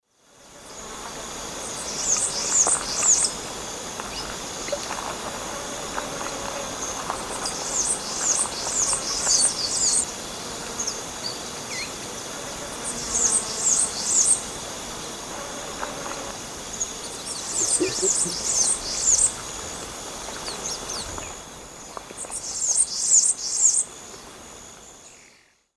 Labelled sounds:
Bananaquit (Coereba flaveola)
- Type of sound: song
- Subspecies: magnirostris
- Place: Zamora-Chinchipe: El Chorro area, SE of Zumba, Ecuador
- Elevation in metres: 1000